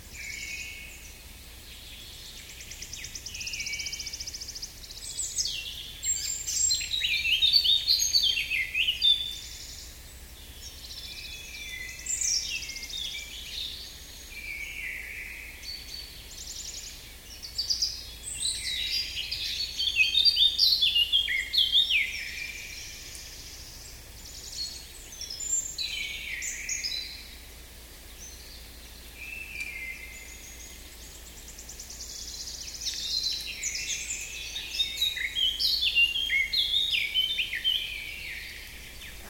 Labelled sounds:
Eurasian Blackcap (Sylvia atricapilla)
- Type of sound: song